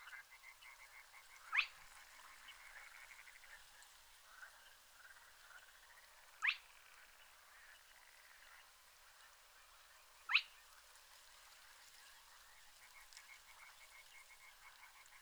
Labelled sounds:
Spotted Crake (Porzana porzana)
- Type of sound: song